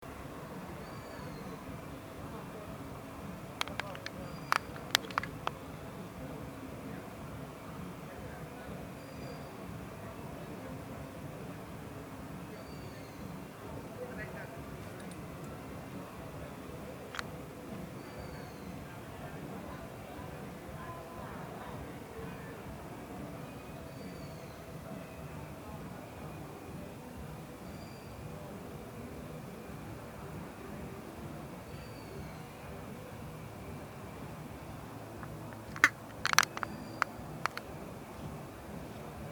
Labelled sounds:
Long-eared Owl (Asio otus)
- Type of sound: begging call
- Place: Alfonsine, Provincia di Ravenna, Emilia-Romagna, Italy
- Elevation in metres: 10
- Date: 2017-06-10 23:30